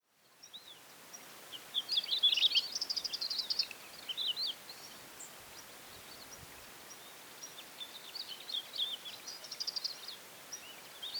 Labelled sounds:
Thekla's Lark (Galerida theklae)
- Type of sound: imitation, song
- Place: Tanoeiro, Castro Marim, Faro, Portugal
- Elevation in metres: 80
- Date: 2020-02-05 10:49
- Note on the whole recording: Recorder: Zoom H1n. Windscreen: Zoom WSU-1 Editing: Audacity (High-pass filter 1250Hz/6dB, sound normalized to -3dB)